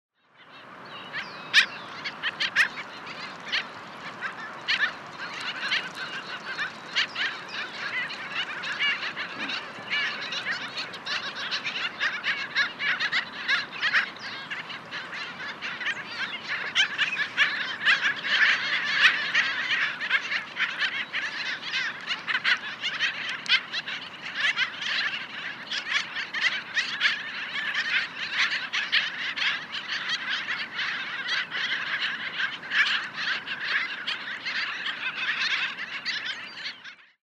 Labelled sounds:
Black Skimmer (Rynchops niger)
- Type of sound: call
- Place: Desembocadura del rio Maipo, V Región, Chile
- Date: 2018-12-07 07:30